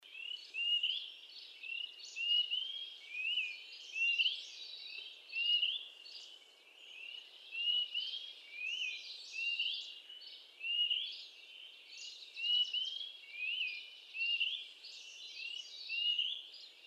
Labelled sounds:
Greater Pewee (Contopus pertinax)
- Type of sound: dawn song
- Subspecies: pertinax
- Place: Mesa El Campanero, Yécora, Sonora, Mexico
- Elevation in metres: 2100
- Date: 2018-05-17 05:12
- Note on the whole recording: individual no 2 recorded today; different from any recorded yesterday; includes a number of trills